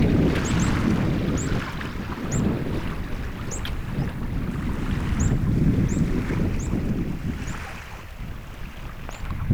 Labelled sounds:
European Rock Pipit (Anthus petrosus)
- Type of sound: call
- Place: Clachan, Raasay, Highland Council, Scotland, United Kingdom
- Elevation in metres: 0
- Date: 2021-11-05 16:07